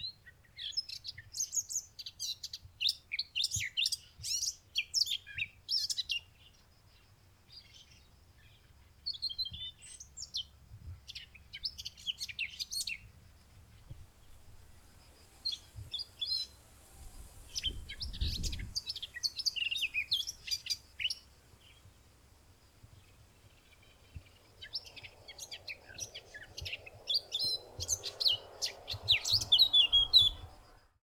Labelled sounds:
Eurasian Blackcap (Sylvia atricapilla)